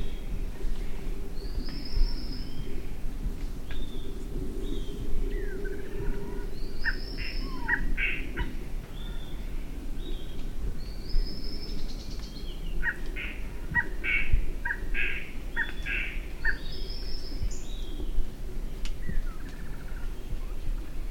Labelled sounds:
Grey Antbird (Cercomacra cinerascens)
- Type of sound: song